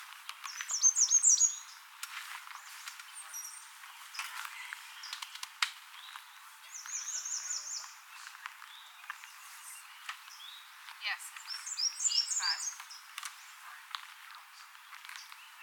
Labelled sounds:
American Redstart (Setophaga ruticilla)
- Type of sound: song
- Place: Sandy Hook, Monmouth Co., NJ, United States
- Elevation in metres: 0
- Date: 2022-05-20 07:00